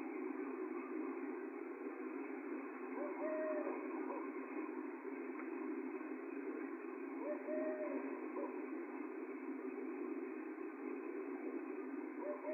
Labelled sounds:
Eurasian Collared Dove (Streptopelia decaocto)
- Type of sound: song